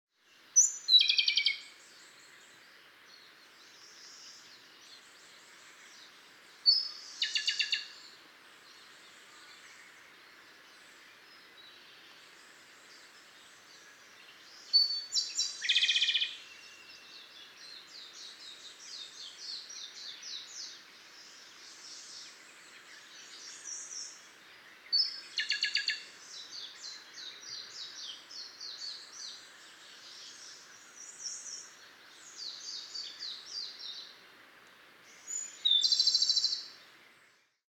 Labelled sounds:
Japanese Robin (Larvivora akahige)
- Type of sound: song
- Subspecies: tanensis
- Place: Tairo-Ike, Miyakejima, Japan
- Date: 2015-05-21 9:00